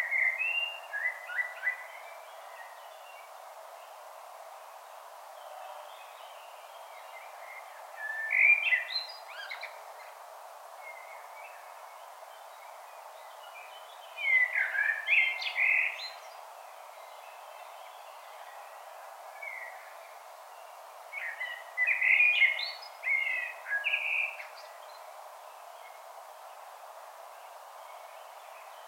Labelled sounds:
Common Blackbird (Turdus merula)
- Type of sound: song